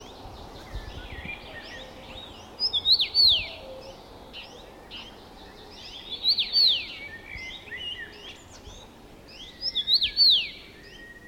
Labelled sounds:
Common Rosefinch (Carpodacus erythrinus)
- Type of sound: song
- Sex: male
- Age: adult
- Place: Uckermark (near Mescherin), policki, Brandenburg, Germany
- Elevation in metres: 0
- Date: 2022-05-27 20:00
- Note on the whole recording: No siginificant modifications Habitat: river valley Oder